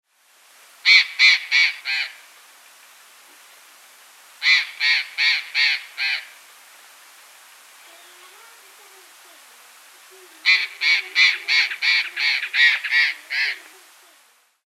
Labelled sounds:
Burrowing Parrot (Cyanoliseus patagonus)
- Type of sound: call
- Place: PN Lihue Calel, La Pampa, Argentina
- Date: 1994-07-13